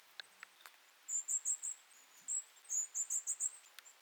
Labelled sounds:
Goldcrest (Regulus regulus)
- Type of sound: call, series of calls
- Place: Saint-Léger-en-Yvelines, Yvelines, Île-de-France, France
- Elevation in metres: 130
- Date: 2021-02-13 08:00